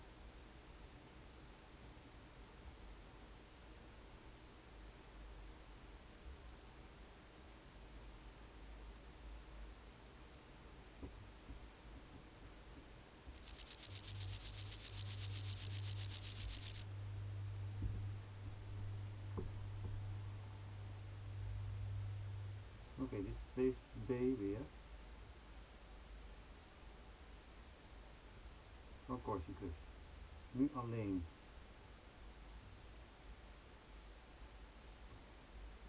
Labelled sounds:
Corsican Grasshopper (Chorthippus corsicus)
- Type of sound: calling song
- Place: Corsica, Col de Vergio, 28VII2006, France
- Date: 2006-08-26 11:45